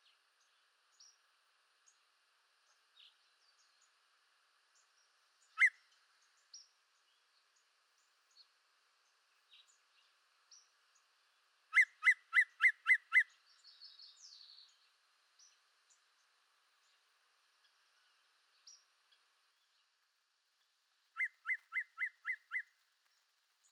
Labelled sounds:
Yellow-breasted Chat (Icteria virens)
- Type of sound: song